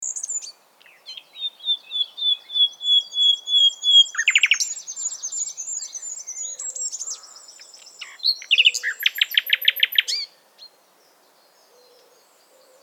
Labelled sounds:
Common Nightingale (Luscinia megarhynchos)
- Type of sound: song
- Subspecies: megarhynchos
- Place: RSPB Pulborough Brooks (near Wiggonholt), West Sussex, England, United Kingdom
- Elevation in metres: 10
- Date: 2016-06-14 08:57
- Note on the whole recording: Same individual as on XC324063, XC324066, XC324069, XC324071. Singing fairly high in a pine tree on a branch close to the trunk, surrounded by lower bushes